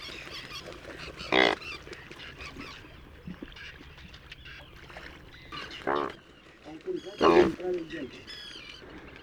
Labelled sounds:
Great White Pelican (Pelecanus onocrotalus)
- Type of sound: call, flight call
- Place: Comuna Pardina, Județul Tulcea, Romania
- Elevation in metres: 0
- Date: 2014-06-25 14:30